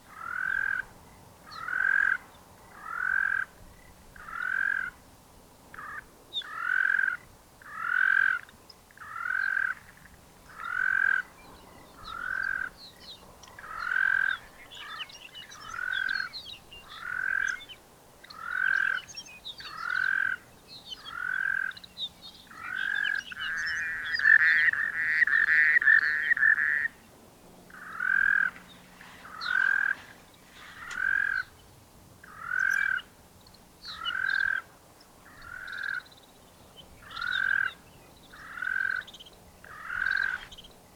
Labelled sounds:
Rock Sandpiper (Calidris ptilocnemis)
- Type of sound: song